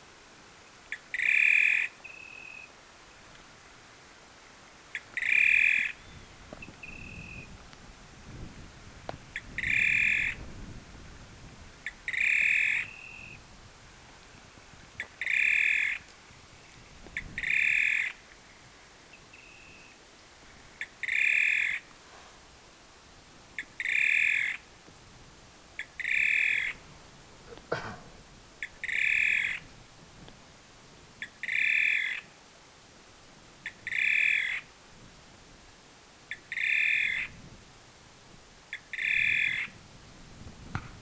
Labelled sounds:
Chachapoya Antpitta (Grallaria gravesi)
- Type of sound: song